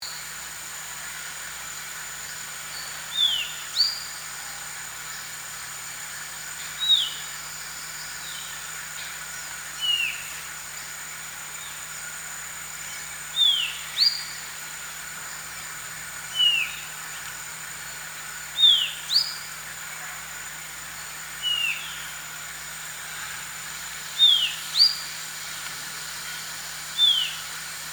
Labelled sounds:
Epaulet Oriole (Icterus cayanensis)
- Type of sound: call
- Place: Cristalino Jungle Lodge, Alta Floresta, Mato Grosso, Brazil
- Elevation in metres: 260
- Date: 2018-11-01 12:30
- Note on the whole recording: about 150ft away on edge of terra firme